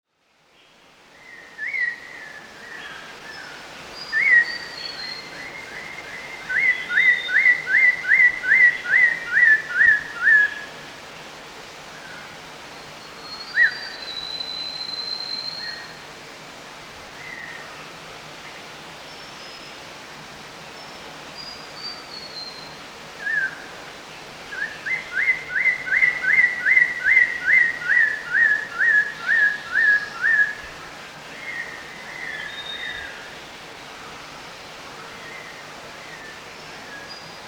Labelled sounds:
Chestnut-hooded Laughingthrush (Pterorhinus treacheri)
- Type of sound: song
- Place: Mount Kinabalu, Sabah, Borneo, Malaysia
- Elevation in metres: 1700